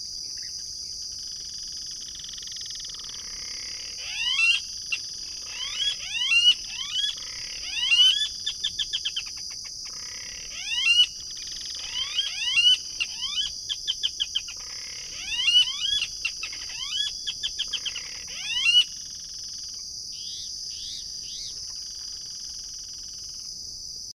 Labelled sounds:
Blackish Rail (Pardirallus nigricans)
- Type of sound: song